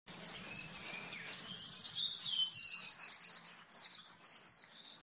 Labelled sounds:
Grey-breasted Prinia (Prinia hodgsonii)
- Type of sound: call
- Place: Jessore Sloth Bear Sanctuary, Banaskantha, Gujarat, India
- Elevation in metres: 240
- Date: 2018-08-05 11:00